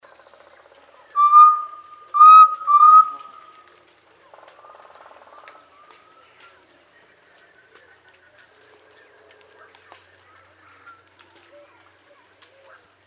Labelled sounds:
Undulated Tinamou (Crypturellus undulatus)
- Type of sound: song
- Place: Aquidauana, MS. Fazenda Aguapé, Brazil
- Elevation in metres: 130
- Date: 2004-07-15 06:15
- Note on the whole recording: Poçao - extensive marshland, with some open water, surrounded by low woodland - same bird as in XC342845